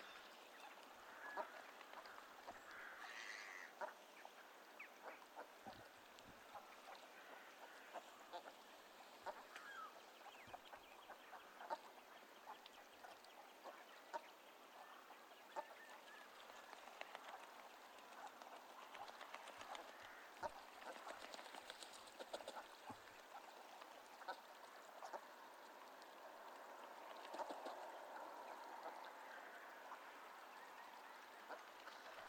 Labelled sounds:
Brant Goose (Branta bernicla)
- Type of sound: call